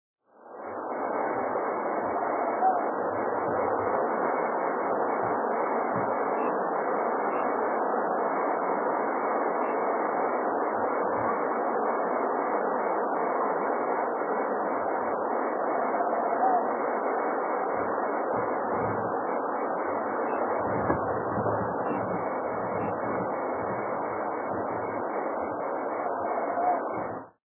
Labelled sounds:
Tropical Screech Owl (Megascops choliba)
- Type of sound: call
- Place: Finca Agroturistica Dulima, LLanitos, Ibague, Tolima, Colombia
- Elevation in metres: 1700
- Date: 2022-02-01 22:37